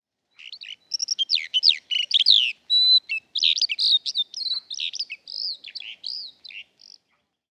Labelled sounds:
Eurasian Skylark (Alauda arvensis)
- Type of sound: song
- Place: Bådahällan, Umeå Municipality, Västerbotten County, Sweden
- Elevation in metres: 0
- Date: 2023-04-16 06:00